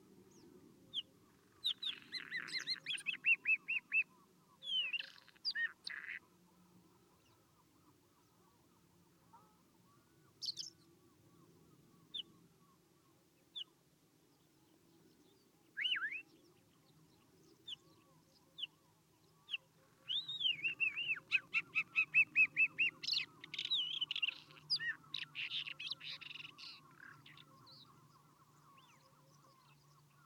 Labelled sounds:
Isabelline Wheatear (Oenanthe isabellina)
- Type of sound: song